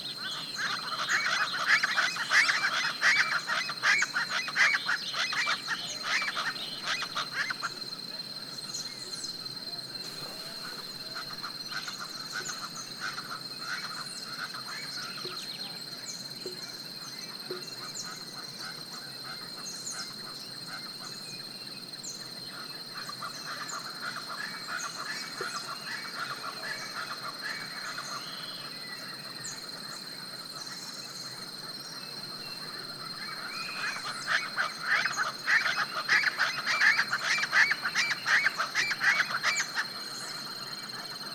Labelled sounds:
East Brazilian Chachalaca (Ortalis araucuan)
- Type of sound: call